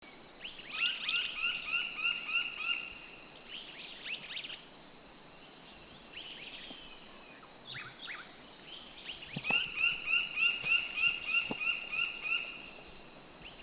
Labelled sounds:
Helmeted Woodpecker (Celeus galeatus)
- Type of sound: song
- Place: Monte Alegre, Telêmaco Borba, Paraná, Brazil
- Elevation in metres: 850
- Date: 2014-02-21 06:00